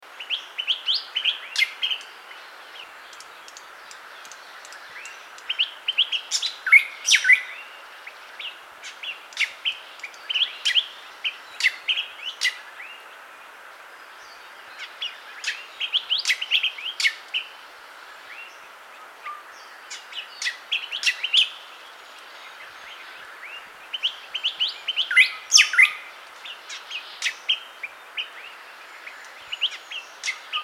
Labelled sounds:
Common Square-tailed Drongo (Dicrurus ludwigii)
- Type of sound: song
- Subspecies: muenzneri
- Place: Sikuni Camp area, Udzungwa Mts, Iringa Region, Tanzania
- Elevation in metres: 820
- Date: 2017-10-09 07:11